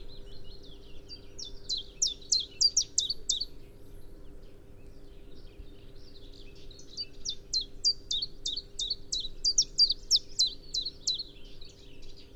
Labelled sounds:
Common Chiffchaff (Phylloscopus collybita)
- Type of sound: song
- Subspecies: collybita
- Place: Ryedale District (near West Lutton), North Yorkshire, England, United Kingdom
- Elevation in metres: 110
- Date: 2023-05-01 06:38